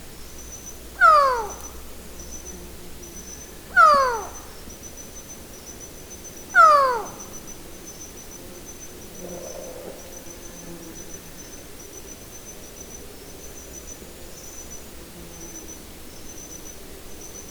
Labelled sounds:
Collared Forest Falcon (Micrastur semitorquatus)
- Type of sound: song